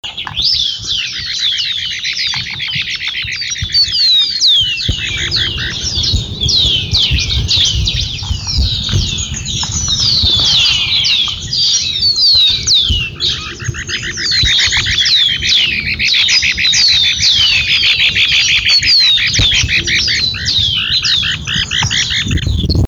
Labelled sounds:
Thick-billed Miner (Geositta crassirostris)
- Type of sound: call
- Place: Lomas de Lachay, Lima, Peru
- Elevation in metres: 500
- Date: 2007-10-07 09:00
- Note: Call made during courtship display of the male: wings up, body down while calling